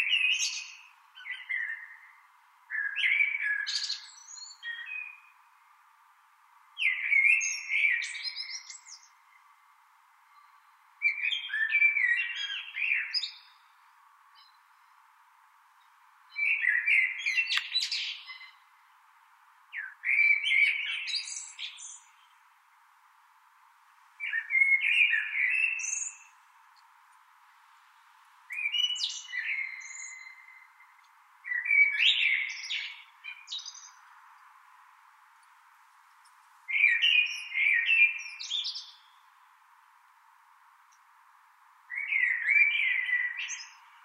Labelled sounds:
Common Blackbird (Turdus merula)
- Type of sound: song